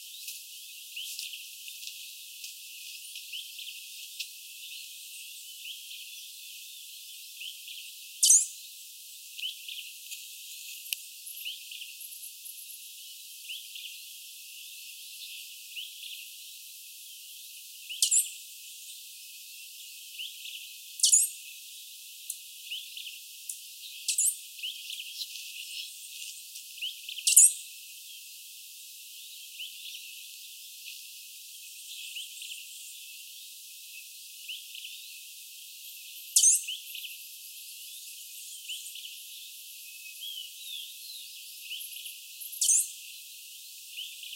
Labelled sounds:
Swallow Tanager (Tersina viridis)
- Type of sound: call